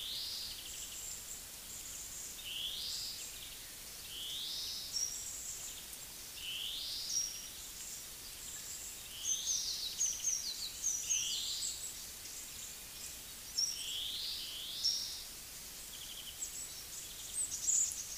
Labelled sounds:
Eurasian Blue Tit (Cyanistes caeruleus)
- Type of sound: song